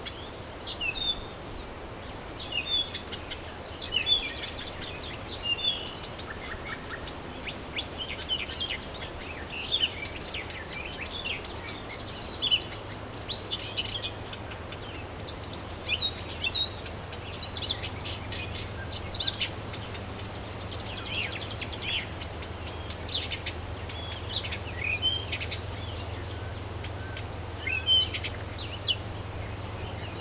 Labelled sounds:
Blyth's Reed Warbler (Acrocephalus dumetorum)
- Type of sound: song